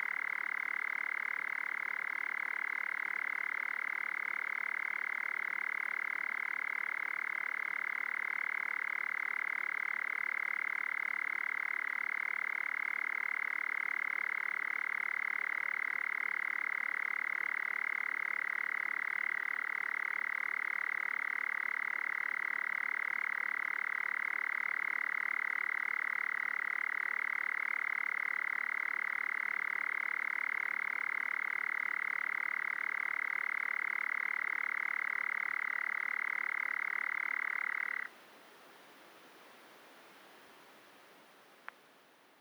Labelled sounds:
Long-tailed Nightjar (Caprimulgus climacurus)
- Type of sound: song